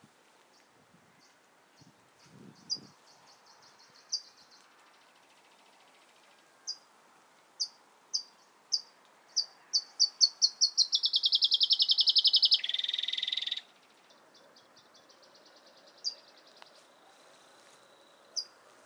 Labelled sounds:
Knysna Warbler (Bradypterus sylvaticus)
- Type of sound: song